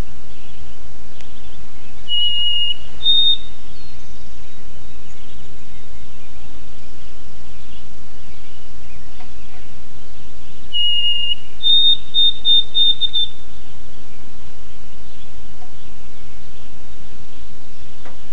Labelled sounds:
White-throated Sparrow (Zonotrichia albicollis)